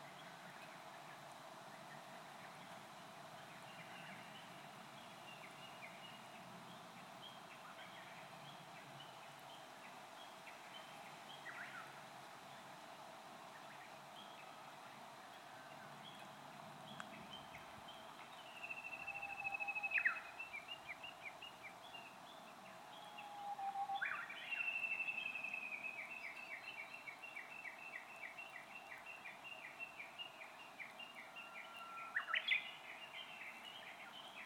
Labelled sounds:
Japanese Bush Warbler (Horornis diphone)